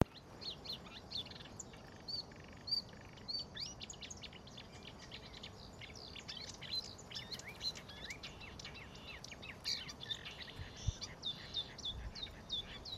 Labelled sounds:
Marsh Warbler (Acrocephalus palustris)
- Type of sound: duet, song
- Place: Ustya, Mykolaivs'kyi district, L'vivs'ka oblast, Ukraine
- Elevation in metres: 260
- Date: 2021-06-06 11:30